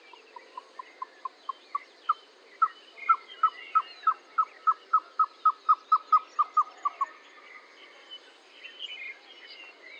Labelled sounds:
Lesser Coucal (Centropus bengalensis)
- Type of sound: call
- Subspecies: lignator
- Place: Hong Kong, Lam Tsuen, Tai Po District, New Territories, China
- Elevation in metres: 70
- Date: 2021-04-03 08:30